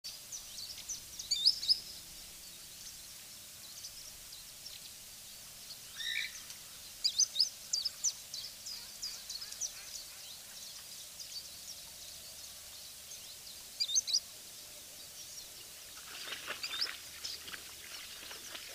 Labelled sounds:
Green Sandpiper (Tringa ochropus)
- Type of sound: flight call
- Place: brazo del este, sevilla, andalucía, Spain
- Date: 2016-01-22